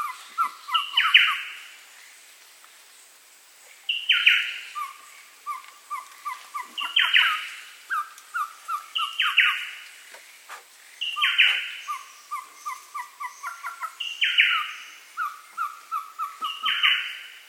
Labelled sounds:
Blackish-grey Antshrike (Thamnophilus nigrocinereus)
- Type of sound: song